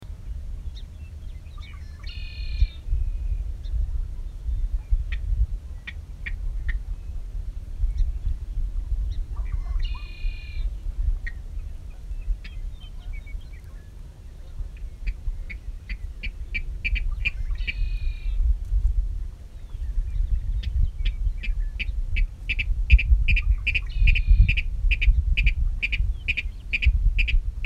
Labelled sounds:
Virginia Rail (Rallus limicola)
- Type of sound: call
- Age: adult
- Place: 59th St wetland, Boulder County, Colorado, United States
- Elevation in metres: 1600
- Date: 2020-04-08 08:03
- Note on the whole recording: Extended cut of ki-dik call sequence given from deep in sprouting cattails in marsh. Recorded with iPhone SE. Signal improves during cut